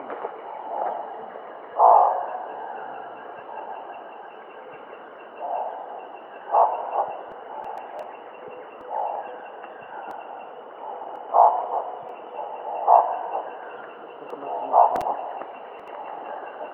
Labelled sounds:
Yellow-billed Turaco (Tauraco macrorhynchus)
- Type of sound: call
- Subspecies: macrorhynchus
- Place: Kakum National Park, Ghana
- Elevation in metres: 150
- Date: 2012-03-11 17:36